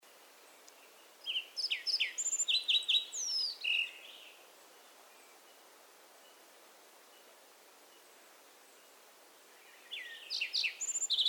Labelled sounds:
Lark Sparrow (Chondestes grammacus)
- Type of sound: song
- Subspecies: strigatus
- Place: Middle Peak, San Diego, California, United States
- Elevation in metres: 1600
- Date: 2000-06-11
- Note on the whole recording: this Lark Sparrow was in rather dense Incense Fir forest, where I would have (and did) expect it to be a Fox Sparrow of something like that; there are nearby grassy areas where I have recorded others